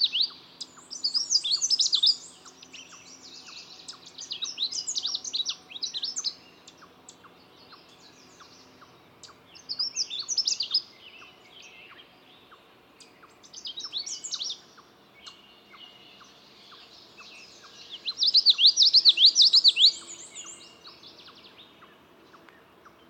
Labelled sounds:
Canada Warbler (Cardellina canadensis)
- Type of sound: song